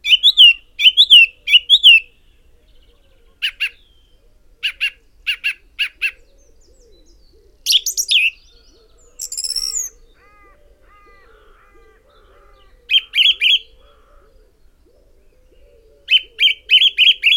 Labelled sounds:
Song Thrush (Turdus philomelos)
- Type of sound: song